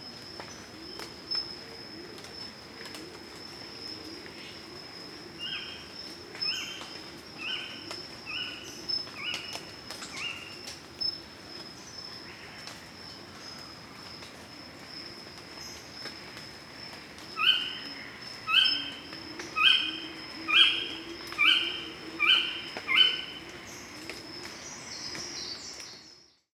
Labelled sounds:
Yellow-spotted Honeyeater (Meliphaga notata)
- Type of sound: song